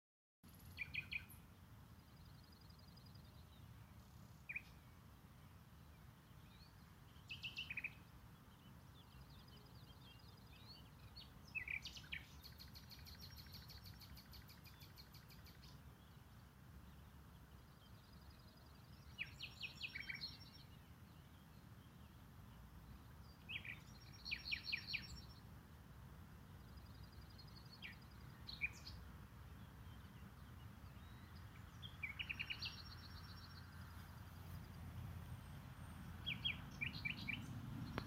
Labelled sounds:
Common Nightingale (Luscinia megarhynchos)
- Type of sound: song
- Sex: male
- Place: Arezzo (near Stroppiello), Provincia di Arezzo, Toscana, Italy
- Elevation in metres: 260
- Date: 2021-05-06 08:00